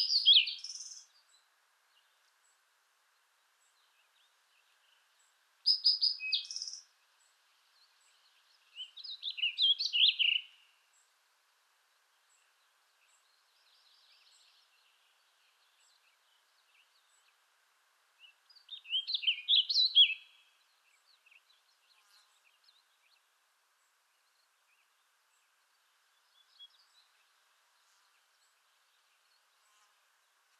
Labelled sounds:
Warbling Vireo (Vireo gilvus)
- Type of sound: song